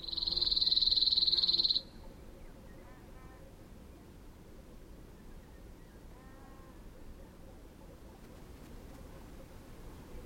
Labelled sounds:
Cirl Bunting (Emberiza cirlus)
- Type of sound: song